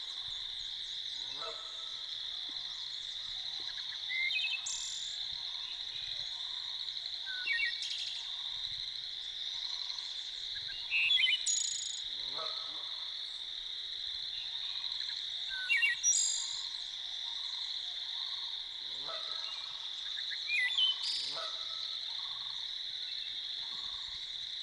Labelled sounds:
Wood Thrush (Hylocichla mustelina)
- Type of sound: song